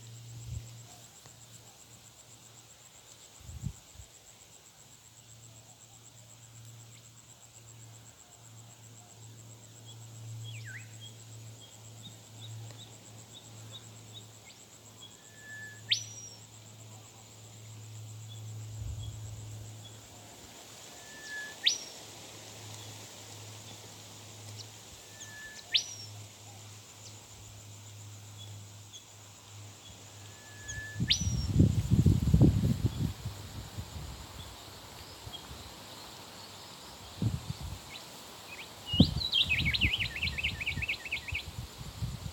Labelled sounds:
Rufous Whistler (Pachycephala rufiventris)
- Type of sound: song